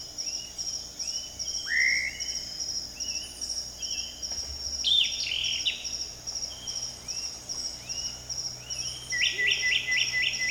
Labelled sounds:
Lawrence's Thrush (Turdus lawrencii)